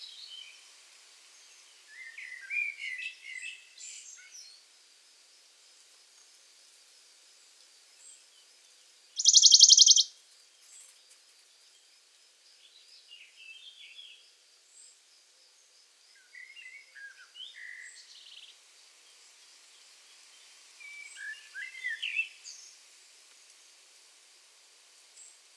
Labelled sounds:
Western Bonelli's Warbler (Phylloscopus bonelli)
- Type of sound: song